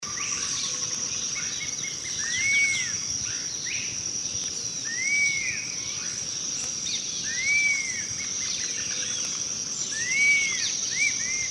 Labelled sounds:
Ochraceous Attila (Attila torridus)
- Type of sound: song
- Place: Manabí: Río Ayampe, Ecuador
- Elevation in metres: 25
- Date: 1990-12-29 06:05